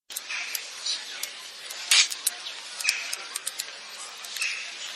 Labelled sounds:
Western Jackdaw (Coloeus monedula)
- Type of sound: call
- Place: Yerushalayim, Israel
- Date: 2011-04-17 11:30
- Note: Reuploaded longer version. Common Swifts appear prominently in the second part (also uploaded under that species)